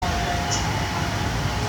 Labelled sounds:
Arctic Warbler (Phylloscopus borealis)
- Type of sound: call
- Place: Bangkok, Krung Thep Maha Nakhon, Thailand
- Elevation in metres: 10
- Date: 2018-01-28 16:00